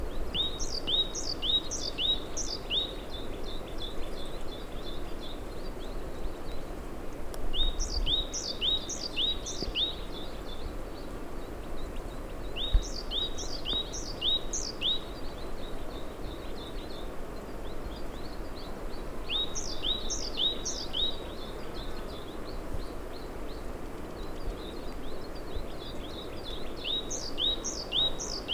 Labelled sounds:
Coal Tit (Periparus ater)
- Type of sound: song
- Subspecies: cypriotes
- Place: Tsakistra, Nicosia, Cyprus
- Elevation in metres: 950
- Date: 2013-04-27 08:48
- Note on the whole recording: several singing males